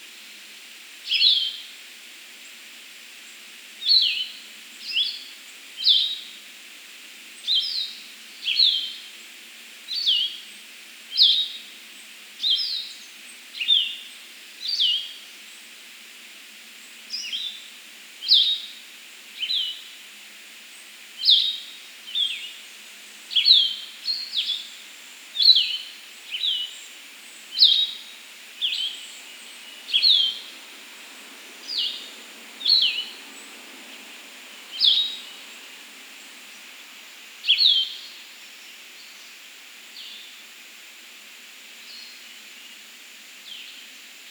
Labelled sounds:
Blue-headed Vireo (Vireo solitarius)
- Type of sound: song